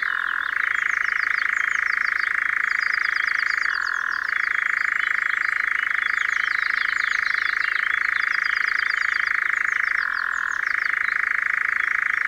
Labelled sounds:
European Nightjar (Caprimulgus europaeus)
- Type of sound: song